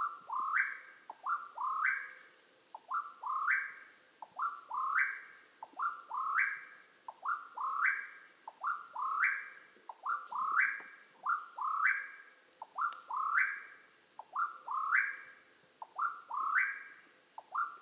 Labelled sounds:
Mexican Whip-poor-will (Antrostomus arizonae)